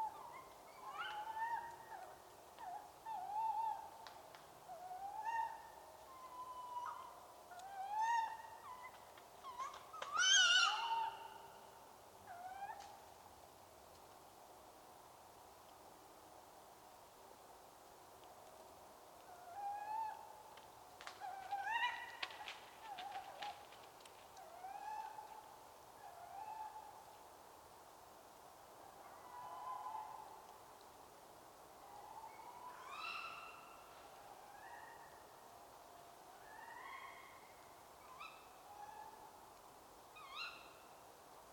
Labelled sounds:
Tawny Owl (Strix aluco)
- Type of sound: song